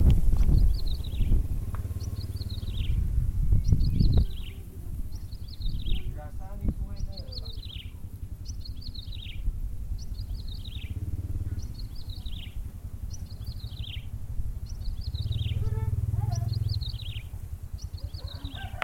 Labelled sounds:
Yellow-bellied Prinia (Prinia flaviventris)
- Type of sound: song
- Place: Wonorego Fishponds Near Surabaya Java, Indonesia
- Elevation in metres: 2
- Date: 2016-08-26 08:00